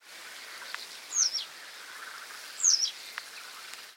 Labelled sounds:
Citrine Wagtail (Motacilla citreola)
- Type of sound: call
- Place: Gießen (near Hungen), Gießen, Hessen, Germany
- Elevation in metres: 130
- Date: 2020-04-27 16:00